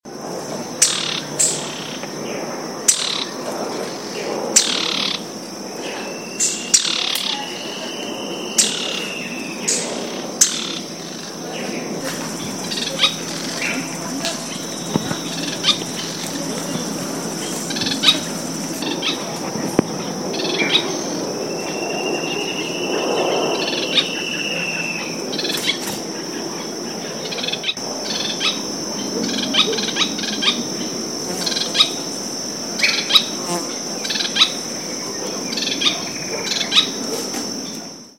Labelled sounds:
Rufous-capped Spinetail (Synallaxis ruficapilla)
- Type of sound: call
- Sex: male
- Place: Serra da Cantareira State Park. São Paulo, Brazil
- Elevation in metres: 800
- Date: 2013-01-19 09:00